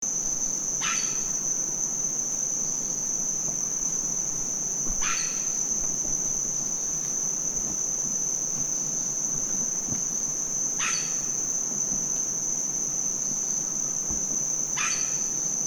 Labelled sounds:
Orange-winged Amazon (Amazona amazonica)
- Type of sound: call
- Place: Taquara - Belmonte, Bahia, Brazil
- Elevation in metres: 220
- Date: 2014-05-29 06:30
- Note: FCF01005 - Fonoteca Casa da Floresta